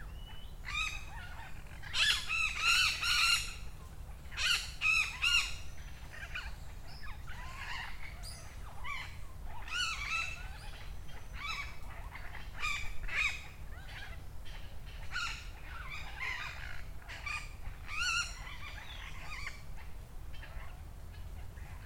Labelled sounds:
Red-bellied Macaw (Orthopsittaca manilatus)
- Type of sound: song